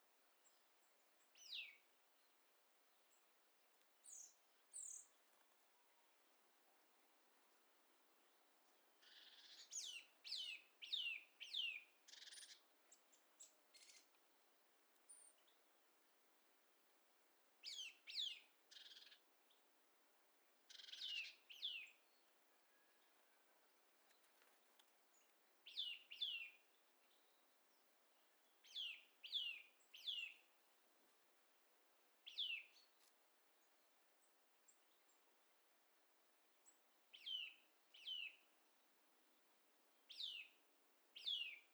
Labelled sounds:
Eurasian Nuthatch (Sitta europaea)